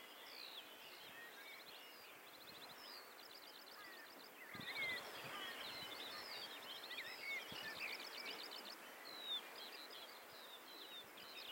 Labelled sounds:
Eurasian Skylark (Alauda arvensis)
- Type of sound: song